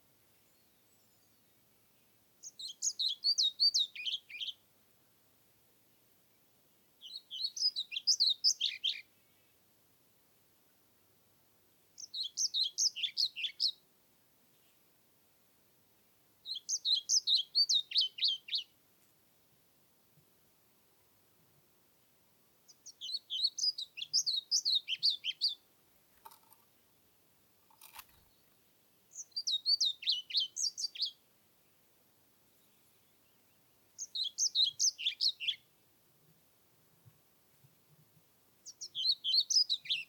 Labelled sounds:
European Pied Flycatcher (Ficedula hypoleuca)
- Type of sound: song